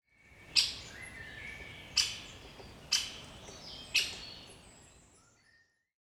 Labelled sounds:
Great Spotted Woodpecker (Dendrocopos major)
- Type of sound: call
- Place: Kvasovo, Berehivs'kyi district, Zakarpattia Oblast, Ukraine
- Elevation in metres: 130
- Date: 2023-04-27 11:55